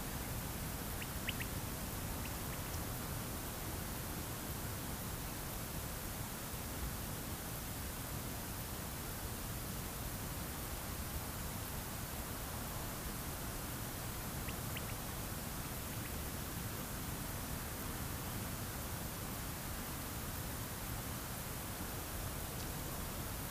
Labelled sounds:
Common Quail (Coturnix coturnix)